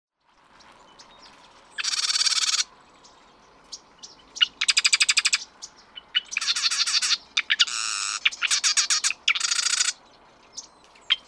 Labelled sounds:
Marsh Wren (Cistothorus palustris)
- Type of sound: call, song
- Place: Finney Lake, Calipatria, Imperial County, California, United States
- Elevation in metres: -50
- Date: 2018-02-01 07:18